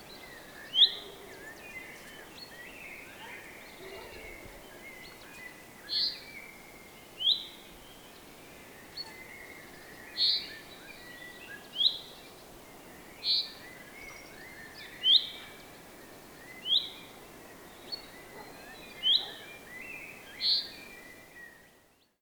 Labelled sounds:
Common Chaffinch (Fringilla coelebs)
- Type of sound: call